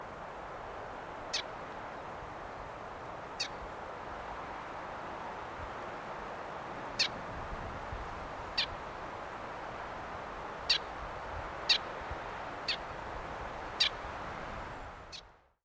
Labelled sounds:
Balearic Warbler (Curruca balearica)
- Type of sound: call
- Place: Serra de Tramuntana (near Pollença), Illes Balears, Illes Balears, Spain
- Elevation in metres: 60
- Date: 2018-04-07 09:30
- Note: same ind. as XC411065